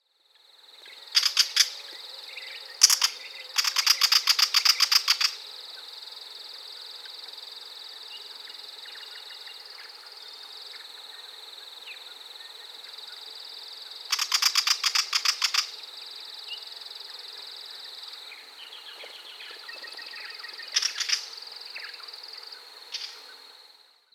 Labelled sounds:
Willie Wagtail (Rhipidura leucophrys)
- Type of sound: call
- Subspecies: leucophrys
- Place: Nombinnie Nature Reserve, New South Wales, Australia
- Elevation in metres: 160
- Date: 2016-09-08 17:30
- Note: Scratchy call